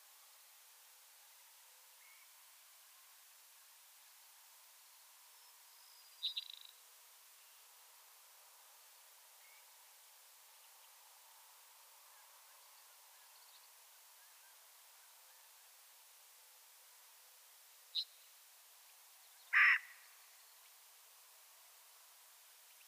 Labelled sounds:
Cassin's Sparrow (Peucaea cassinii)
- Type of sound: song